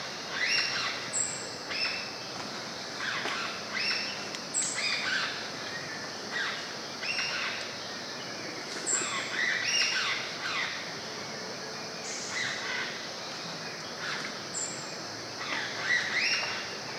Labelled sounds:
Jungle Babbler (Argya striata)
- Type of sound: call